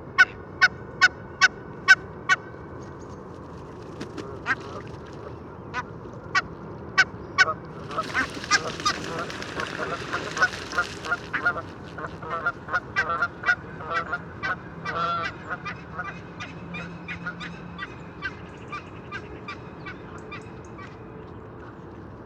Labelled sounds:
Barnacle Goose (Branta leucopsis)
- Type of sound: call